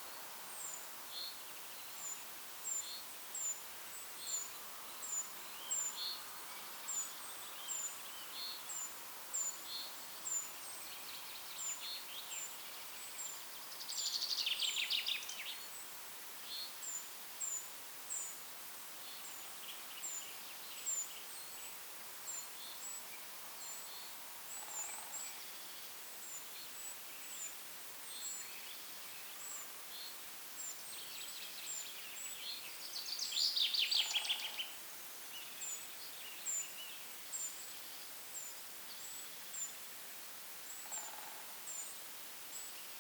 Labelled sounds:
Eurasian Treecreeper (Certhia familiaris)